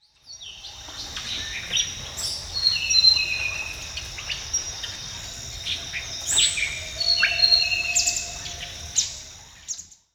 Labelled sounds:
Hainan Blue Flycatcher (Cyornis hainanus)
- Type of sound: song
- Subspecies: hainanus
- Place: Phu Khieo Wildlife Sanctuary, Thailand
- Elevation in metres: 850
- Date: 2017-12-06 09:00
- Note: 90% sure based on comparisons with other songs of this species